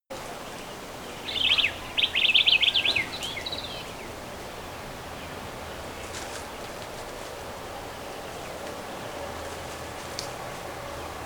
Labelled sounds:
Sombre Greenbul (Andropadus importunus)
- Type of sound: song
- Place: Pete_corner_near_Jozania_forest_NP_Zanzibar_Tanzania, Tanzania
- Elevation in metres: 19
- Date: 2021-02-01 14:00